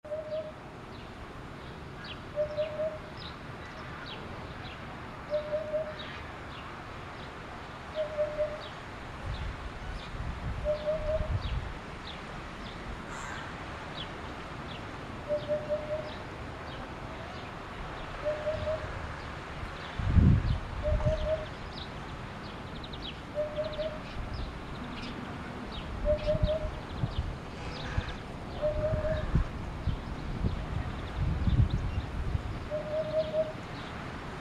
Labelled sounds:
Eurasian Hoopoe (Upupa epops)
- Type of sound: song
- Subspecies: epops
- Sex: male
- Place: Toky, Pidvolochys'kyi district, Ternopil's'ka oblast, Ukraine
- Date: 2015-04-26